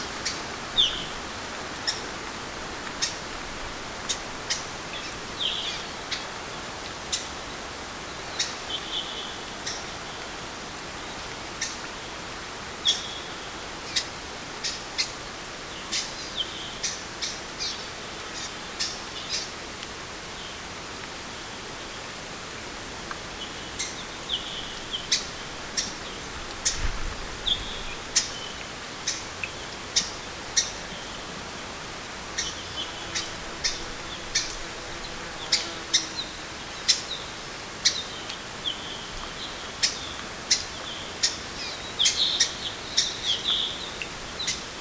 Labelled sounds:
Maui Alauahio (Paroreomyza montana)
- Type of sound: call
- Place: Hosmer Grove, Haleakala N. P., Maui, Hawaiian Is., USA, United States
- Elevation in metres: 2000
- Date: 2017-08-22 12:29
- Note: This ID of this recording has not yet been independently confirmed These insignificant calls seemed to come from small greenish birds without a distinct black band at the eye. Based solely on the visual impression they could have been juvenile Amakihi, but the call matches that of Maui creeper (Paroreomyza montana). Sony PCM-M10 internal microphones with Reinhardt windscreen